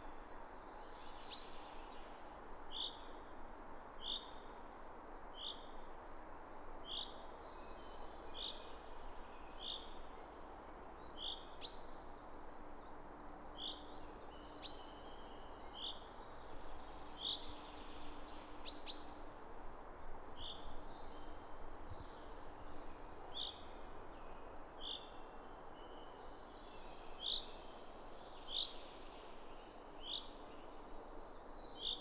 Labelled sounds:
Common Chaffinch (Fringilla coelebs)
- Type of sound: call